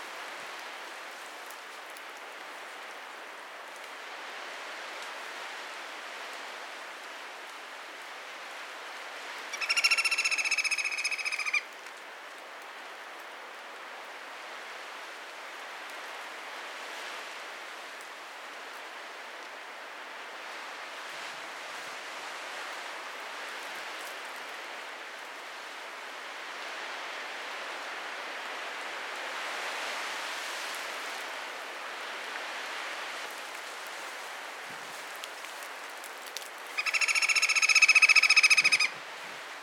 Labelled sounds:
Andean Flicker (Colaptes rupicola)
- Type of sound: song